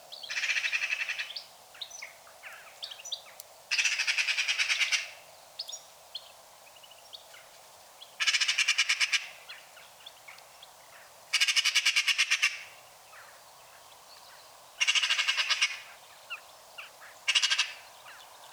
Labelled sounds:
Eurasian Magpie (Pica pica)
- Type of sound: alarm call
- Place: Hov, Uppsala, Uppsala län, Sweden
- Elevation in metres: 30
- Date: 2024-03-07 11:16